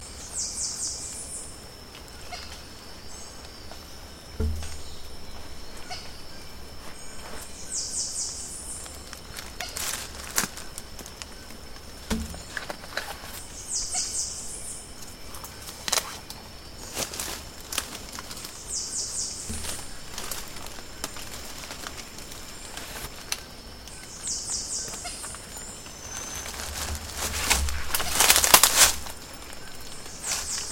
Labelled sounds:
Little Cuckoo (Coccycua minuta)
- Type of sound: song
- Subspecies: minuta
- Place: Paragominas, PA, Brazil, Bacia 423
- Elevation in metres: 423
- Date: 2010-10-23 05:35